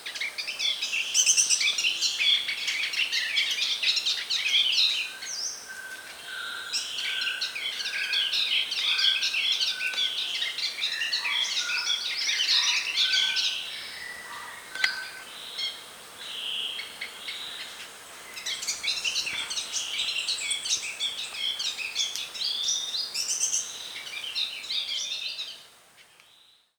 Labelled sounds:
Hairy-backed Bulbul (Tricholestes criniger)
- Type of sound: song